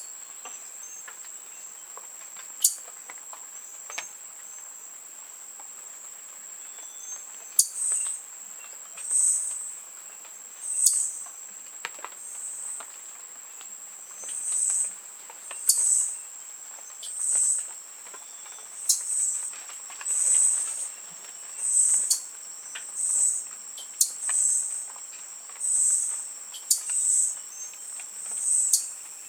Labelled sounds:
Orange-billed Sparrow (Arremon aurantiirostris)
- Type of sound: call